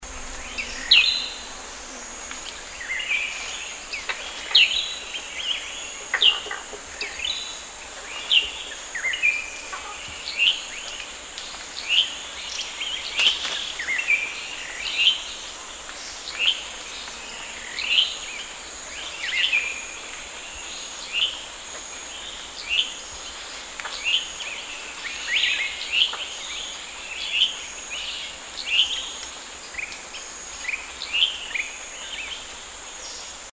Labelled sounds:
Dark-necked Tailorbird (Orthotomus atrogularis)
- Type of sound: call
- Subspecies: nitidus
- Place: Kaeng Krachan National Park, Ban Krang, KM 15-18, Phetchaburi, Thailand
- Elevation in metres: 350
- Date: 2012-01-24